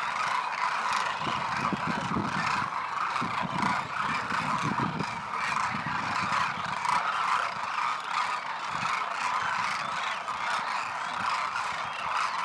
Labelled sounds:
Demoiselle Crane (Grus virgo)
- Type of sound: call